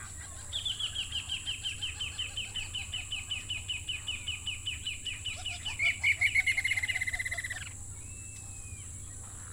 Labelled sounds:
Caribbean Hornero (Furnarius longirostris)
- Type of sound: song
- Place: El Bagre, Antioquia, Colombia
- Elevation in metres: 30
- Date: 2013-12-15 07:31
- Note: Not seen bird. Swamp border vegetation close to foothill forest. 3 mt to the ground probably. Lowpass filter in audacity just to reduce some noise